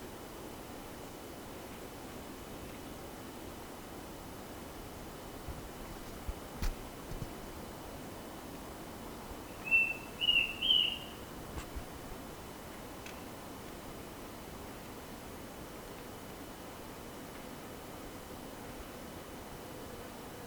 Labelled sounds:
Cundinamarca Antpitta (Grallaria kaestneri)
- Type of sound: song